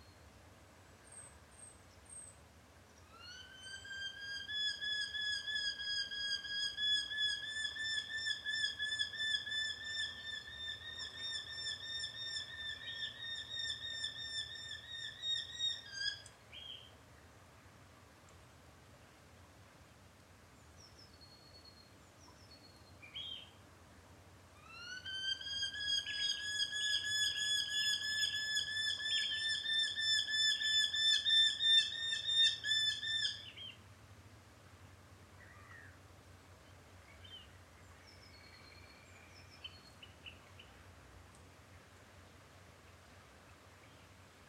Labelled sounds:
Eurasian Hobby (Falco subbuteo)